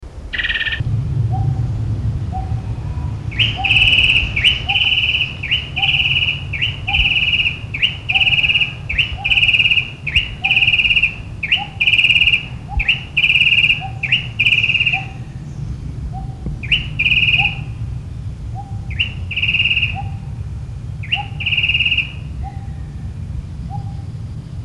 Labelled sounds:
Grey-backed Tailorbird (Orthotomus derbianus)
- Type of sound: song
- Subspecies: derbianus
- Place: Mount Makiling, Luzon, Philippines
- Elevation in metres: 1000
- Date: 1999-03-07 07:00